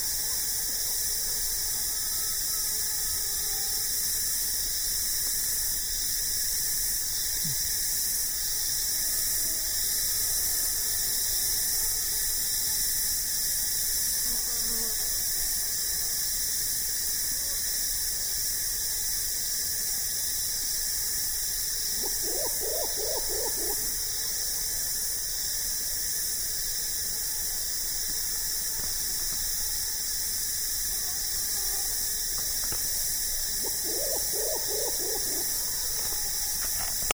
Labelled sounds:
Green Imperial Pigeon (Ducula aenea)
- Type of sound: song